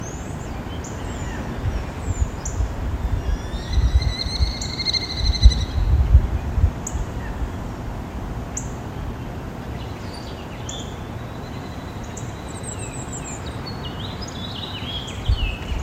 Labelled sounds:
Merlin (Falco columbarius)
- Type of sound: call
- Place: Burlington, Chittenden County, Vermont, United States
- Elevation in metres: 70
- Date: 2021-04-10 9:14